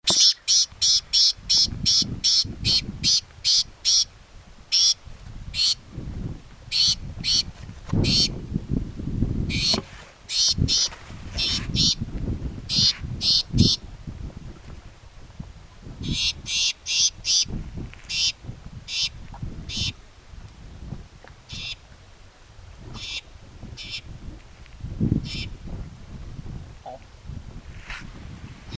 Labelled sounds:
Patagonian Yellow Finch (Sicalis lebruni)
- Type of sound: begging call
- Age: juvenile
- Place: Laguna LA4, Meseta Buenos Aires, Santa Cruz, Argentina
- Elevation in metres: 1400
- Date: 2018-03-03 16:00
- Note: Nearly fledged nestlings from about 5ft away in cliff wall nest near lagoon